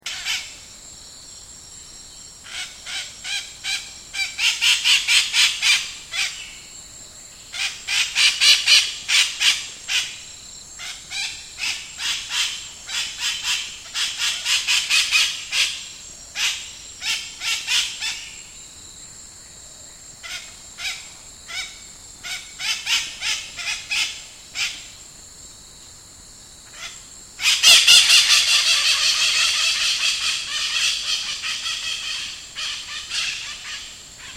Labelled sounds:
White-eyed Parakeet (Psittacara leucophthalmus)
- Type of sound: song
- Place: Sachavacayoc Lodge, Tambopata, Peru
- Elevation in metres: 270
- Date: 2003-10-03 9:30